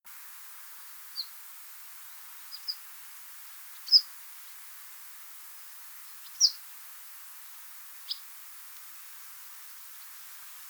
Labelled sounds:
Western Yellow Wagtail (Motacilla flava)
- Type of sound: flight call, nocturnal flight call
- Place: Ida Gerhard, Netherlands
- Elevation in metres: 10
- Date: 2020-08-18 06:29